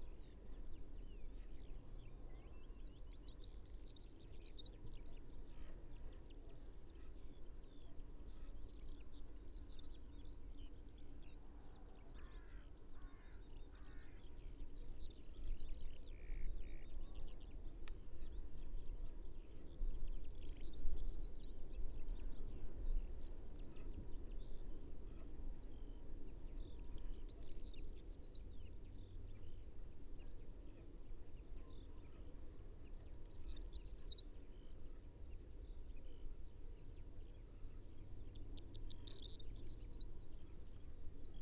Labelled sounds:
Corn Bunting (Emberiza calandra)
- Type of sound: song